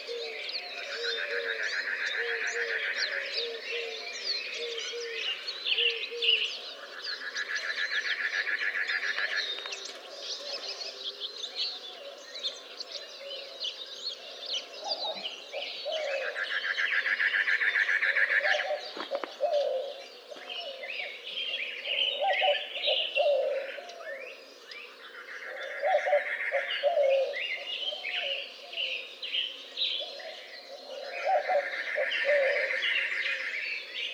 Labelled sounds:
Cactus Wren (Campylorhynchus brunneicapillus)
- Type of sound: song